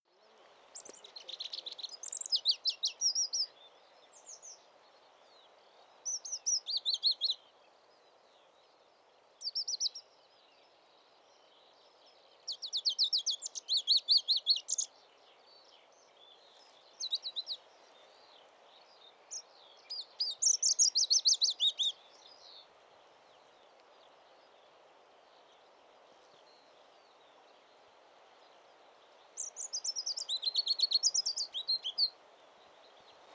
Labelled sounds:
Pallas's Leaf Warbler (Phylloscopus proregulus)
- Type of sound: song
- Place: Mellbytorp, Mörbylånga Municipality, Kalmar län, Sweden
- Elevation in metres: 0
- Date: 2020-05-12 09:00
- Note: Slight noise reduction and High pass filter